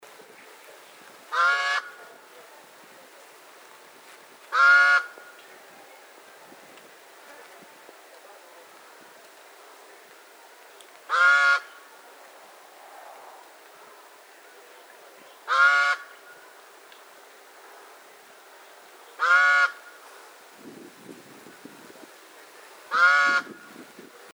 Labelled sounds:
Pied Crow (Corvus albus)
- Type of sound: call
- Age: adult
- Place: Coagri, Quinhámel, Biombo, Guinea-Bissau
- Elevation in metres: 10
- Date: 0019-03-19 19:00
- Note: Editing: High-pass filter, some amplification, some noise reduction. Equipment: Olympus WS-822 digital recorder with internal microphone